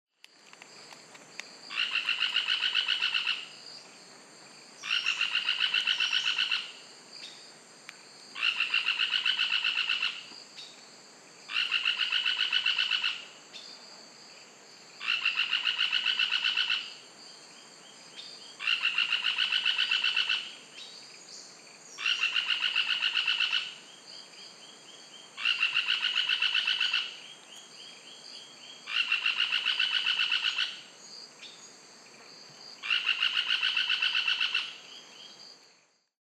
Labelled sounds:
Para Foliage-gleaner (Automolus paraensis)
- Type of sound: song
- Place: Carajás, Aguas Claras area, Pará, Brazil
- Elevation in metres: 320
- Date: 2015-07-14 16:00